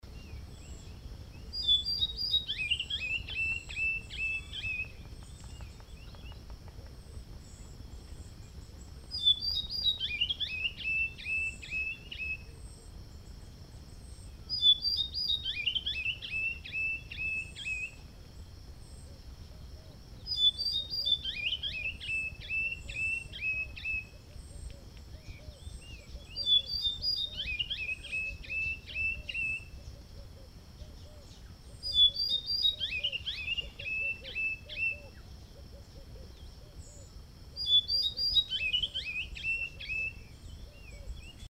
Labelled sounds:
White-browed Scrub Robin (Cercotrichas leucophrys)
- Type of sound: song
- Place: Kinjila, Angola
- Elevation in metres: 1100
- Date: 2019-09-28 06:30